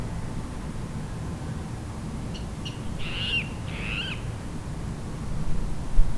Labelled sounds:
Water Rail (Rallus aquaticus)
- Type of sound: flight call
- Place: Amersfoort, Amersfoort, Utrecht, Netherlands
- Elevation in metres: 10
- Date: 2018-06-06 00:40
- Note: Night recording in garden. Nocturnal migration of Water Rail